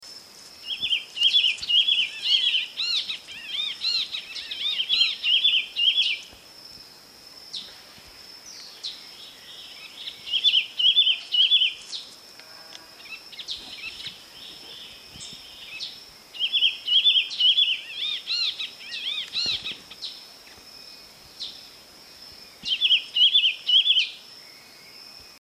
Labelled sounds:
Grey-eyed Greenlet (Hylophilus amaurocephalus)
- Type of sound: song
- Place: Teixeiras, Minas Gerais, Brazil
- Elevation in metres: 700
- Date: 2013-11-15 09:00